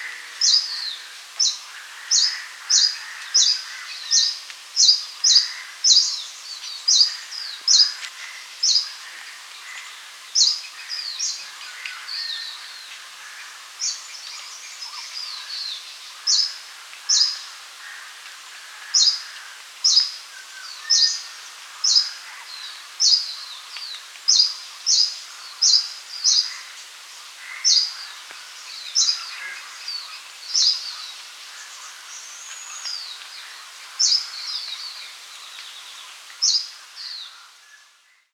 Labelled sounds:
Hume's Leaf Warbler (Phylloscopus humei)
- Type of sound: call